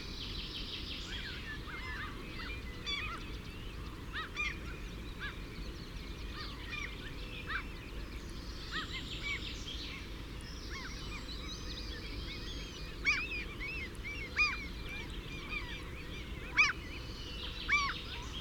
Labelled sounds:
Common Gull (Larus canus)